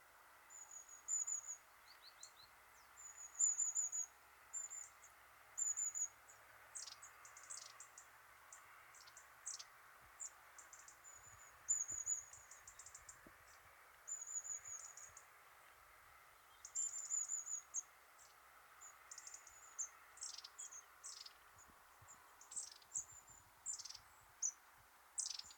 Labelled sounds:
Long-tailed Tit (Aegithalos caudatus)
- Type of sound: call
- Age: adult
- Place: Noyelles-sur-Mer, Somme, Hauts-de-France, France
- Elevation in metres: 0
- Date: 2020-11-04 17:21